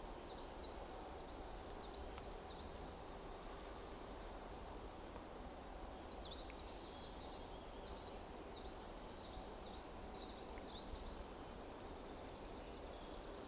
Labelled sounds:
Yellow-browed Warbler (Phylloscopus inornatus)
- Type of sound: song